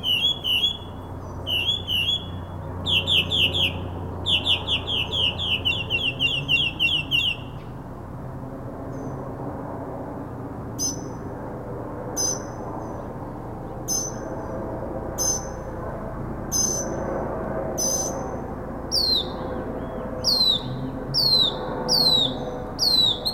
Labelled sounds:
Northern Mockingbird (Mimus polyglottos)
- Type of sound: song